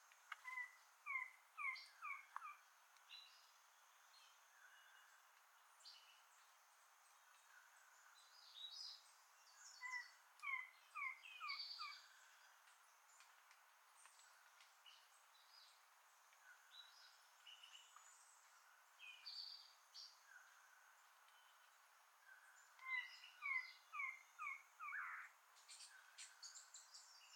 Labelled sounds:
Uniform Antshrike (Thamnophilus unicolor)
- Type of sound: call, song
- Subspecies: unicolor
- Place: Mindo (near San Carlos), Cantón San Miguel de Los Bancos, Pichincha, Ecuador
- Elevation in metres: 1500
- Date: 2023-08-15 10:30